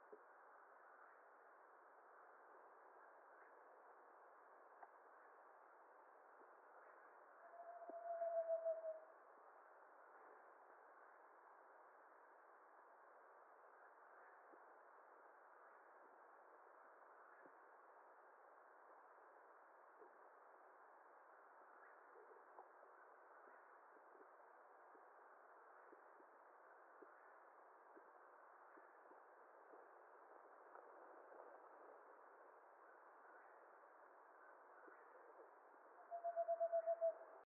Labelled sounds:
Whiskered Screech Owl (Megascops trichopsis)
- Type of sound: song